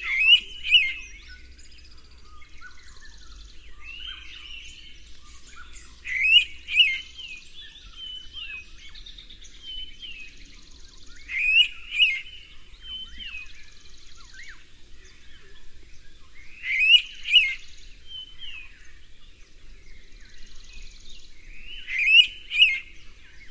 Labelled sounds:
Indian Pitta (Pitta brachyura)
- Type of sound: call